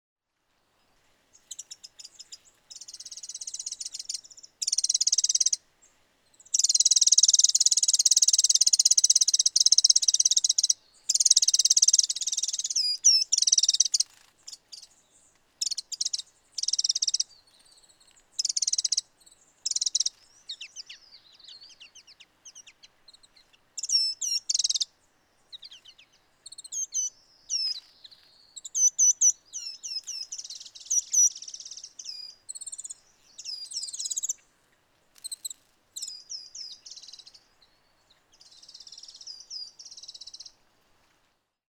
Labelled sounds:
White-browed Fulvetta (Fulvetta vinipectus)
- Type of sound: call
- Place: Sau Kharak, Uttarakhand, India
- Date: 2019-07-10 10:01